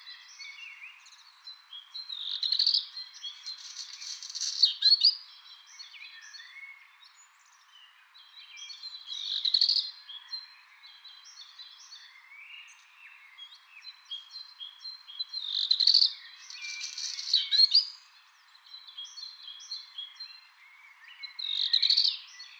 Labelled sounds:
Black Redstart (Phoenicurus ochruros)
- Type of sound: song
- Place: Centre boug de Hauteville-sur-Mer, Manche, Normandie, France
- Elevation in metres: 20
- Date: 2024-03-31 07:40